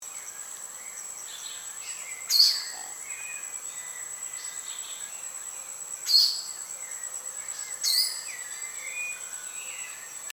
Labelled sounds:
Plain-brown Woodcreeper (Dendrocincla fuliginosa)
- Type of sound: call
- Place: Colibri Trail, Rio Ayampe Reserve, Manabí Province, Ecuador
- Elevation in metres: 30
- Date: 2022-02-27 17:30